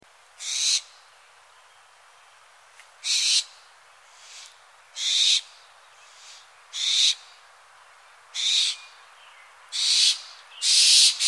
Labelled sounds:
American Barn Owl (Tyto furcata)
- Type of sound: begging call
- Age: juvenile
- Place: Seattle, King County, Washington, United States
- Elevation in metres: 100
- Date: 2015-06-06 04:30
- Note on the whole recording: The recording starts with a young juvenile begging (with another juvenile in the background) at :10 an adult and does a food drop at :43 the adult starts vocalizing, eventually both the juvenile and adult fly off together. The cleaking has a bit of echo since it was bouncing off a large brick wall at this location